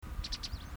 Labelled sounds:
Kessler's Thrush (Turdus kessleri)
- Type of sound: alarm call
- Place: China Wanglang Nature Reserve, Sichuan, China
- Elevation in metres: 2590
- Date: 2010-05-13 10:00